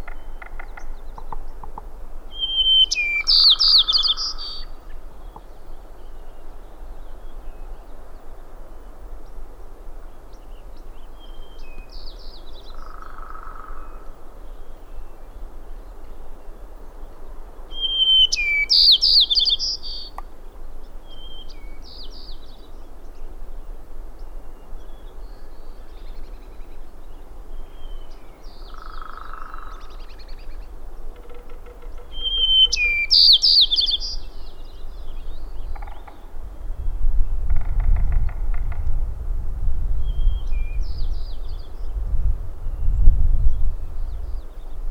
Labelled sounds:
White-crowned Sparrow (Zonotrichia leucophrys)
- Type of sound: song